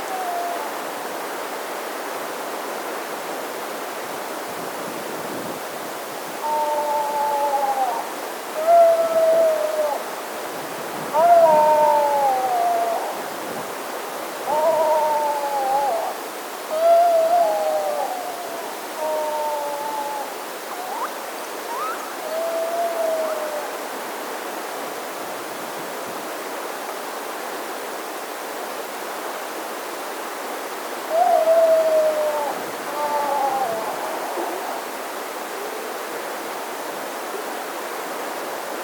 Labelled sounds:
Zino's Petrel (Pterodroma madeira)